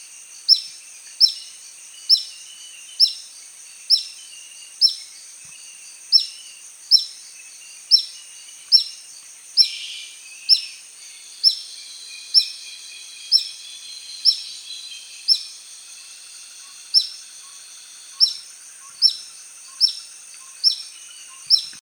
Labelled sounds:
Blue-moustached Bee-eater (Merops mentalis)
- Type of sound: call